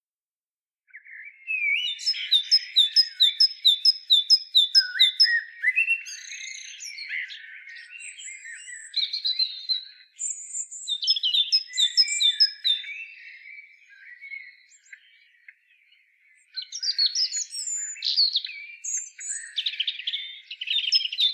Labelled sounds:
Great Tit (Parus major)
- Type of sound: song
- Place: Essen-Werden, Ruhrgebiet, Nordrhein-Westfalen, Germany
- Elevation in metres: 90
- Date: 2016-03-20 05:51